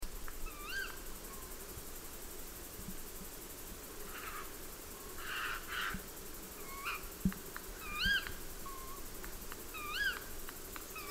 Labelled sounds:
Tawny Owl (Strix aluco)
- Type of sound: call
- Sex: female, male
- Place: Bocchigliero, Province of Cosenza, Calabria, Italy
- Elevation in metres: 950
- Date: 2013-07-15 09:19
- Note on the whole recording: In a forest of oaks, some Jays have seen Tony Owls and are alarmed